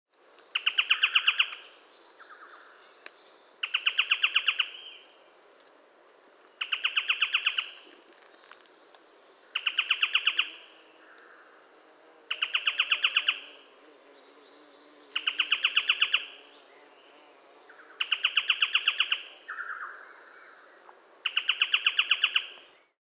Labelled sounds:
Ochre-flanked Tapaculo (Eugralla paradoxa)
- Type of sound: song
- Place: PN Puyehue-Aguas Calientes, X Región, Chile
- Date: 2018-12-03 11:00